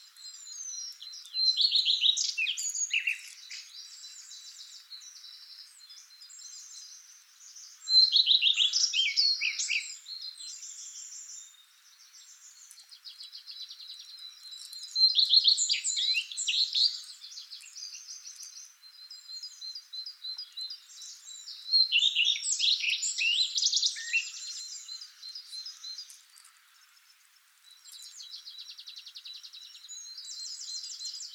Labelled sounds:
Common Redstart (Phoenicurus phoenicurus)
- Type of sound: song